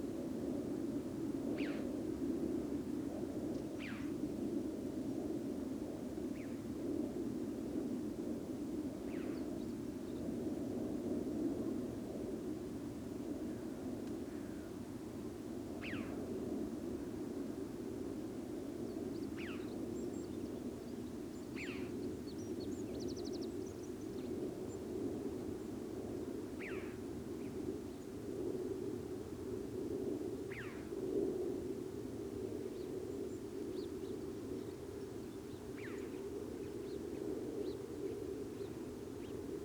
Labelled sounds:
Red-billed Chough (Pyrrhocorax pyrrhocorax)
- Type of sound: flight call
- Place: Armorique Natural Regional Park (near Ouessant), Finistère, Bretagne, France
- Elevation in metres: 30
- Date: 2018-10-30 09:00